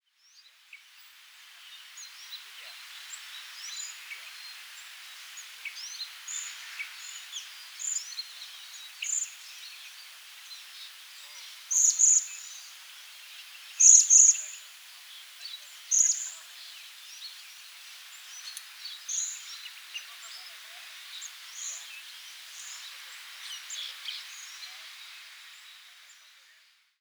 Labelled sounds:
Blue-crowned Hanging Parrot (Loriculus galgulus)
- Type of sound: flight call
- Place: Sembawang sod fields, Singapore
- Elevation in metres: 10
- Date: 2021-03-27 10:00